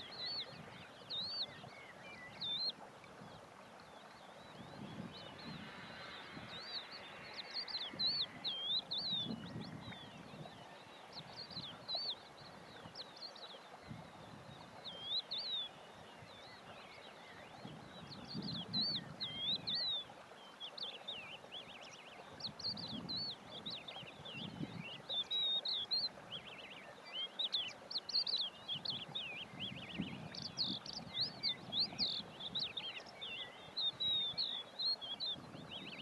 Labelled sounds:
Crested Lark (Galerida cristata)